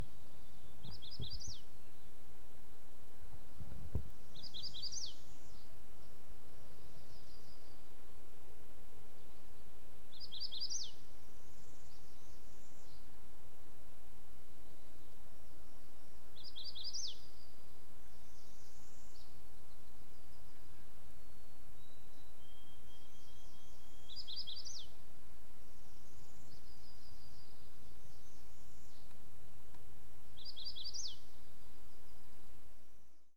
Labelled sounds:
Magnolia Warbler (Setophaga magnolia)
- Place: Ryans Road, Canada
- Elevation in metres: 30
- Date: 2020-06-06 07:19